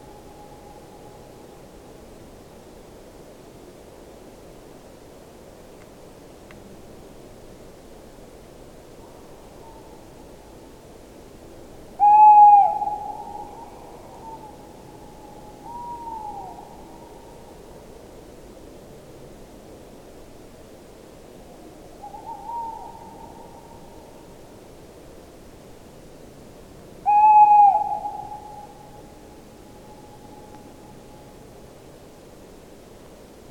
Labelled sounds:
Tawny Owl (Strix aluco)